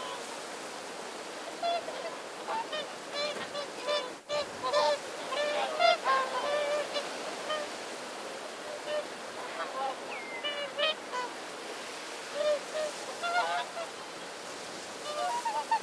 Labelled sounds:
Whooper Swan (Cygnus cygnus)
- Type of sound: call